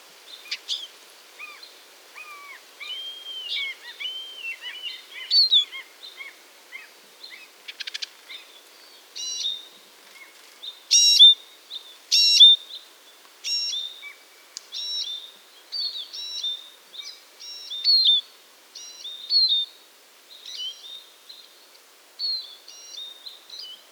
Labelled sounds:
Eurasian Siskin (Spinus spinus)